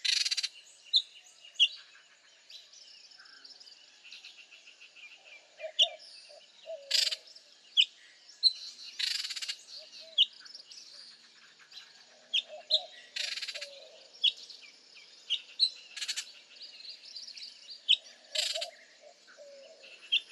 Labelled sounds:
Streak-backed Oriole (Icterus pustulatus)
- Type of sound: dawn song